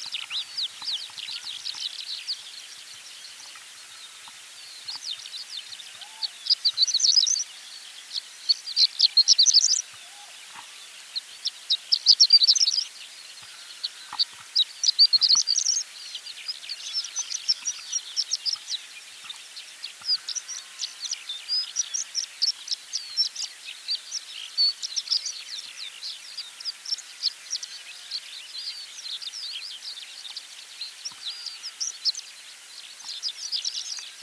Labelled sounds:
Horned Lark (Eremophila alpestris)
- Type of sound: song